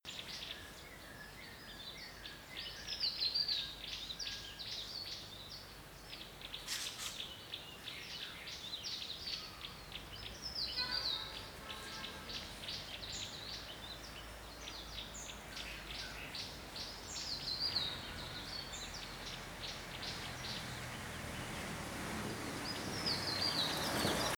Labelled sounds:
Green Crombec (Sylvietta virens)
- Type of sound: song
- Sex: male
- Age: adult
- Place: Yaounde, Bastos, near to WWF headquarters, Cameroon
- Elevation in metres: 800
- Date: 2019-02-28 07:00
- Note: Same male as XC530148, but just a few minutes later